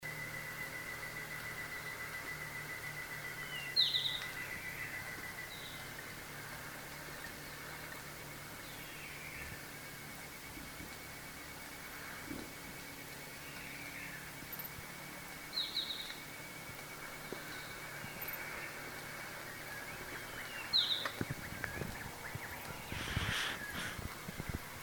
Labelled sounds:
Golden-faced Tyrannulet (Zimmerius chrysops)
- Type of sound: song
- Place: Laguna Las Coloradas, Gachantivá, Boyacá, Colombia
- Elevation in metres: 2400
- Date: 2017-09-08 06:03